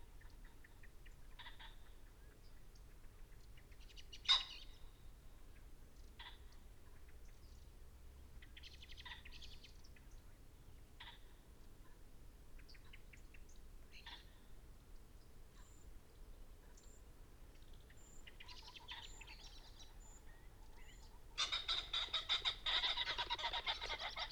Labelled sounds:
Common Pheasant (Phasianus colchicus)